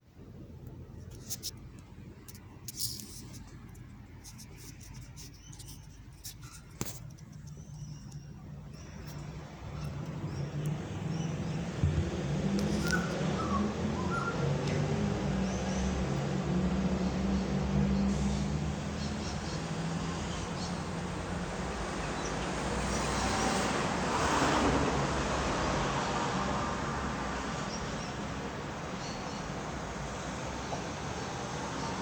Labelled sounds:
Grey Butcherbird (Cracticus torquatus)
- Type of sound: call, song
- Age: adult, uncertain
- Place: Beaconsfield, Council of the City of Sydney, New South Wales, Australia
- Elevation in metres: 21
- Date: 2020-03-27 07:30
- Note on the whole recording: The grey butcherbird has been heard regularly in the area since around February. The others are long-time residents